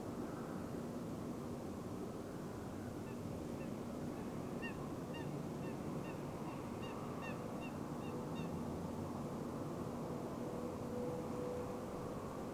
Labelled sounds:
Eurasian Coot (Fulica atra)
- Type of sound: nocturnal flight call
- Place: Moeskroen, Henegouwen, Waals Gewest, Belgium
- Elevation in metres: 30
- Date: 2020-04-10 00:04